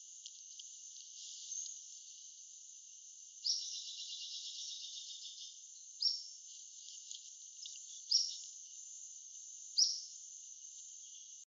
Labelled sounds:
Olive-faced Flatbill (Tolmomyias viridiceps)
- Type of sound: call